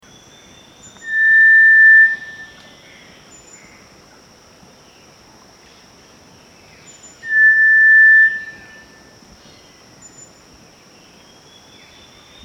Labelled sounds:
Cinereous Tinamou (Crypturellus cinereus)
- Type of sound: song
- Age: adult
- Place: Paragominas, State of Pará, Brazil
- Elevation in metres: 80
- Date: 2021-03-30 06:00